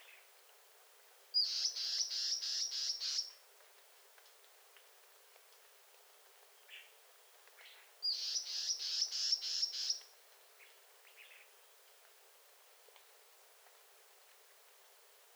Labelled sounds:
Rufous-tailed Antbird (Drymophila genei)
- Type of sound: song